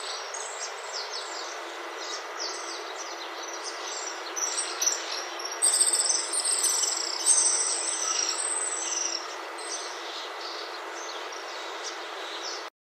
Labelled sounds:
Little Swift (Apus affinis)
- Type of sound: flight call